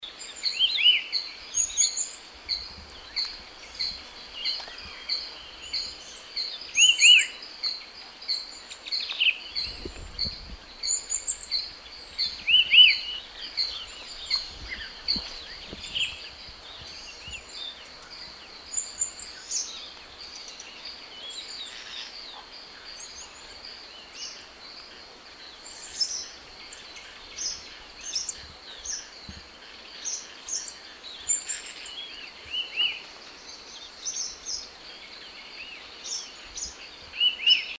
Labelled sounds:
Red-tailed Vanga (Calicalicus madagascariensis)
- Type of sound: song
- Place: Ranomafana National Park, Fianarantsoa, Madagascar
- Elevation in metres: 1100
- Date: 2013-12-23 10:30